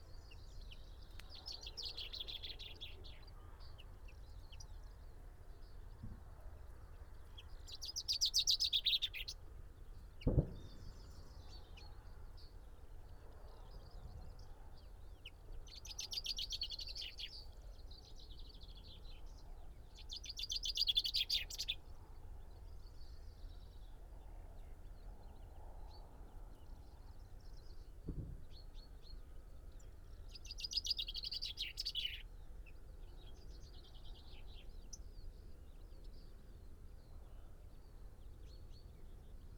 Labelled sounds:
Common Chaffinch (Fringilla coelebs)
- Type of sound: song